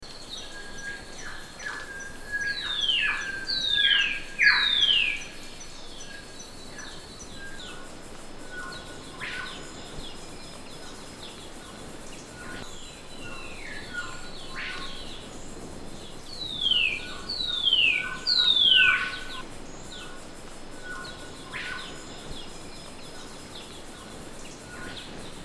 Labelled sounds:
Steel-blue Flycatcher (Myiagra ferrocyanea)
- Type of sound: song
- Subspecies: ferrocyanea
- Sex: male
- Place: c2km SW of Tiratonga, Isabel Province, Solomon Islands
- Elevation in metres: 680
- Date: 2015-09-24 06:29
- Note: Same bird as XC290195